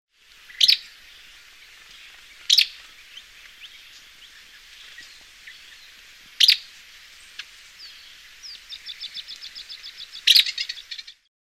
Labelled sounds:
Tawny-crowned Pygmy Tyrant (Euscarthmus meloryphus)
- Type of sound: song
- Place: Canoabo area, Carabobo, Venezuela
- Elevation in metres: 200
- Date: 1997-03-16 11:00
- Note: ID certainty 100%. (Archiv. tape 56 side B track 9 seq. A)